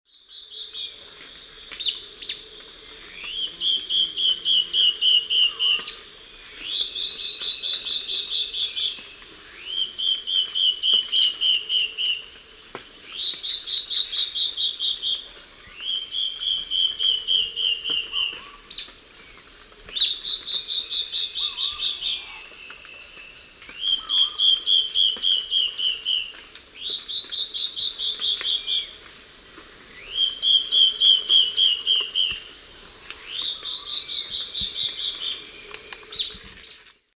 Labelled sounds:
Black-faced Antbird (Myrmoborus myotherinus)
- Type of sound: call, duet, calls
- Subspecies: elegans
- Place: Orellana: 'Yuturi Lodge', s-bank Río Napo, Ecuador
- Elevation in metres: 220